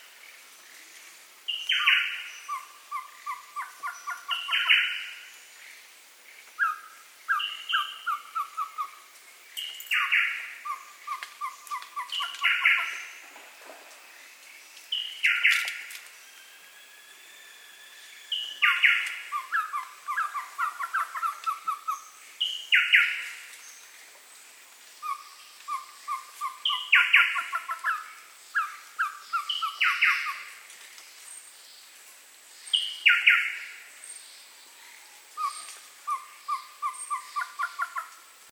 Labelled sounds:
Blackish-grey Antshrike (Thamnophilus nigrocinereus)
- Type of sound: song